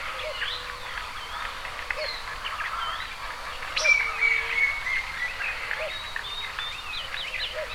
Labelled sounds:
Cream-colored Woodpecker (Celeus flavus)
- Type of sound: song
- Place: Pantanal, Pixaim area, Mato Grosso, Brazil
- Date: 2005-08-01 07:15
- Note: ID certainty 80%. (Archiv. tape 379 side A track 23 seq. C)